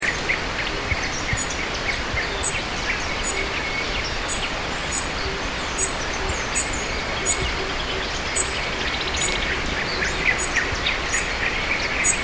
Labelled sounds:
African Dusky Flycatcher (Muscicapa adusta)
- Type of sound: call
- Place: Nyeri, Kenya
- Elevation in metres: 1800
- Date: 2016-01-27 10:08
- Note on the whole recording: Recording taken at the Dedan Kimathi University of Technology wildlife conservancy. This was an adult, juvenile pair. See this photograph